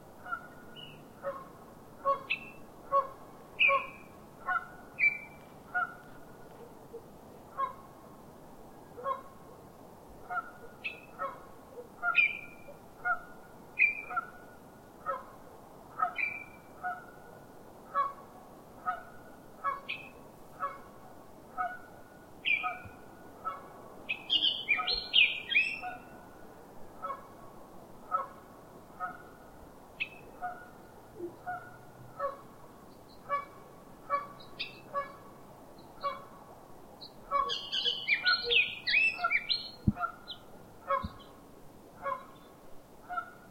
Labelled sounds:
Bullock's Oriole (Icterus bullockii)